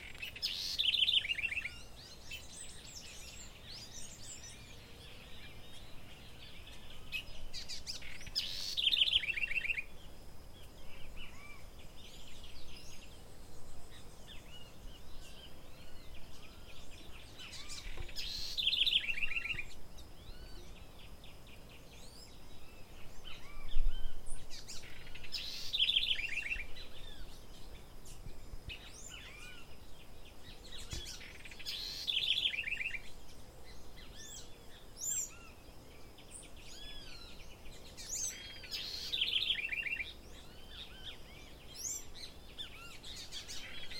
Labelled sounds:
House Wren (Troglodytes aedon)
- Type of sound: song
- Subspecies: musculus
- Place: Chico Mendes City Park - RJ, Brazil
- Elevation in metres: 0
- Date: 2015-10-25 08:00